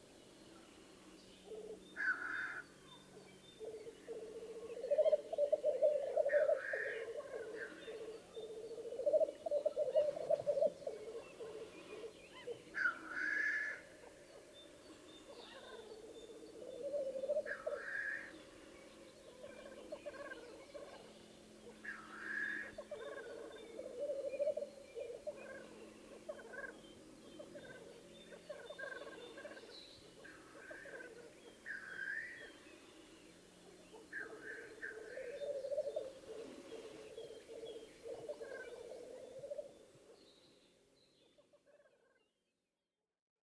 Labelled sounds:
Black Grouse (Lyrurus tetrix)
- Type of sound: lekking/play